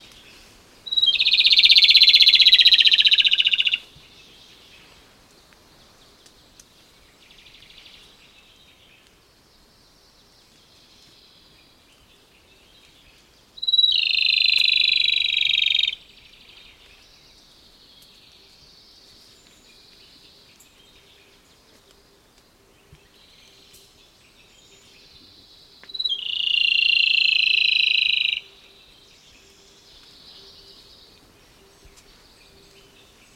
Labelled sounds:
Rufous-tailed Robin (Larvivora sibilans)
- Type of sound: song
- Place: Dailing, Yichun Shi, Heilongjiang Sheng, China
- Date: 1988-06-19 06:00